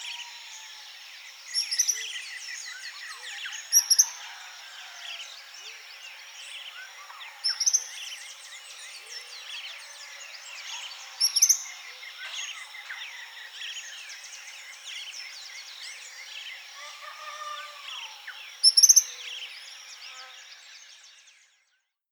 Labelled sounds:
Tropical Kingbird (Tyrannus melancholicus)
- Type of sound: call
- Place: Mana Dulce, Cundinamarca, Colombia
- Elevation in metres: 380
- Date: 2020-03-21 06:00